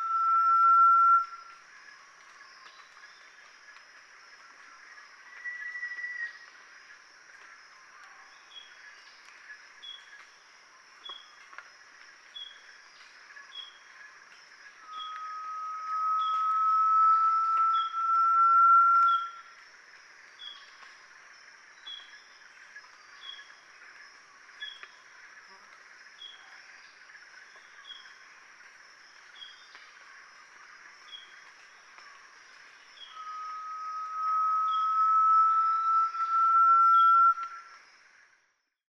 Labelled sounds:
Black-crowned Pitta (Erythropitta ussheri)
- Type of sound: song